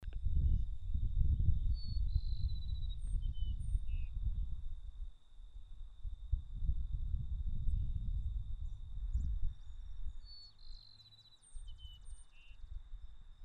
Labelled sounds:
Cassin's Sparrow (Peucaea cassinii)
- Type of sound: song
- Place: Brown Canyon Ranch, Cochise County, Arizona, United States
- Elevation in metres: 1500
- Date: 2016-08-01 06:30